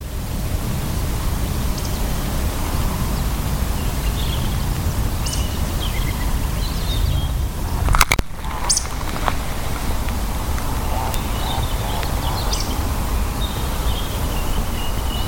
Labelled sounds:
Eurasian Woodcock (Scolopax rusticola)
- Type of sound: song
- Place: Segeberg (near Bark), Schleswig-Holstein, Germany
- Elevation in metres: 60
- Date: 2013-05-12 21:30